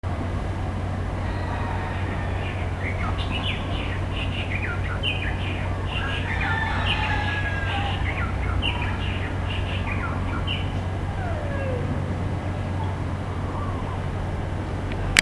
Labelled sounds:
Northern Marquesan Reed Warbler (Acrocephalus percernis)
- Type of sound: song
- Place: Taiohae, Nukuhiva, Marquesas Is., French Polynesia, France
- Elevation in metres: 10
- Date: 2011-02-06 12:00